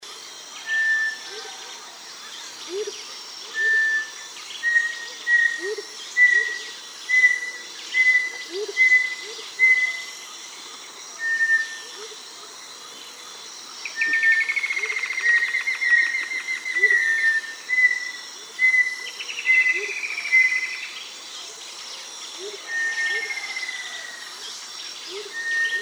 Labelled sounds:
Bartlett's Tinamou (Crypturellus bartletti)
- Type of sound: Song
- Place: Reserva Extrativista Alto Juruá. Foz do Breu, Brazil
- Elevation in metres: 230
- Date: 1999-09-11 5:40
- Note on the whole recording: Terra firme forest. Part 1